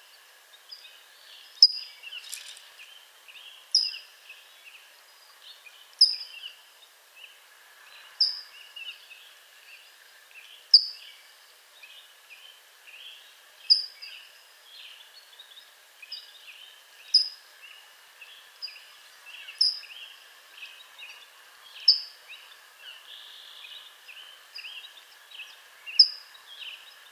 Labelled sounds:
California Towhee (Melozone crissalis)
- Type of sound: alarm call